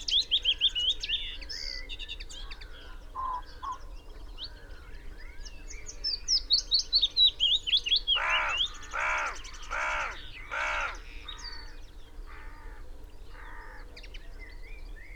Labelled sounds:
Willow Warbler (Phylloscopus trochilus)
- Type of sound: song